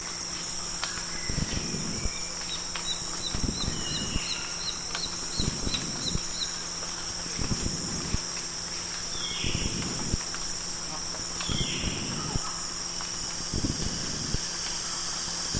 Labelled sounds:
Bat Hawk (Macheiramphus alcinus)
- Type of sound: call
- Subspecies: papuanus
- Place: Dabra, Southern Mamberamo basin, Papua, Indonesia
- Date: 2000-09-11 08:20